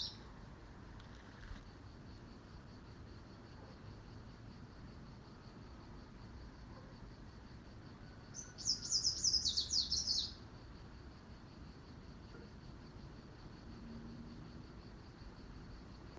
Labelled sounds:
Greenish Warbler (Phylloscopus trochiloides)
- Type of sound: song